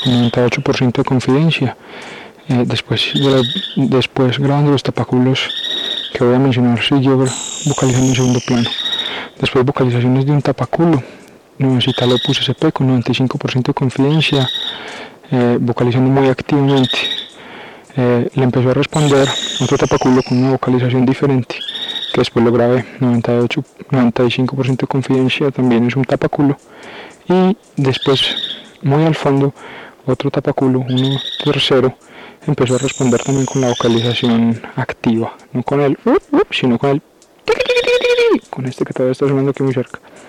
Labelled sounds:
Rufous-headed Pygmy Tyrant (Pseudotriccus ruficeps)
- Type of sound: call